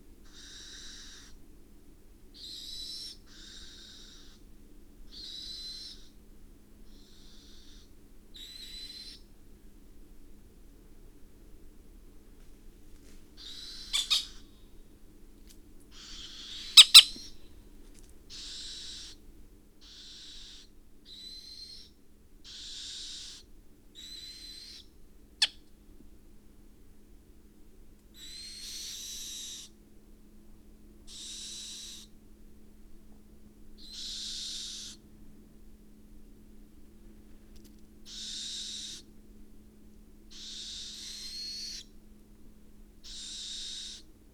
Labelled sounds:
Little Owl (Athene noctua)
- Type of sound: call